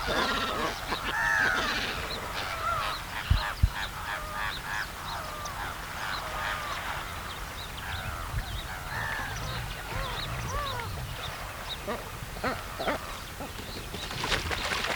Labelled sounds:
Great Cormorant (Phalacrocorax carbo)
- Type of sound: call